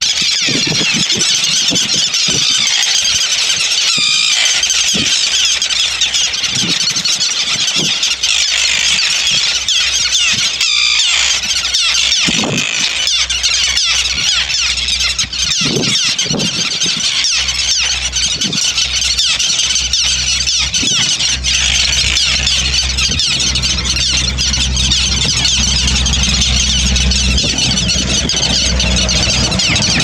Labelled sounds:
South American Tern (Sterna hirundinacea)
- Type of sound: song
- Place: Deseado, Santa Cruz, Argentina
- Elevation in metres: 10
- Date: 2018-02-16 12:00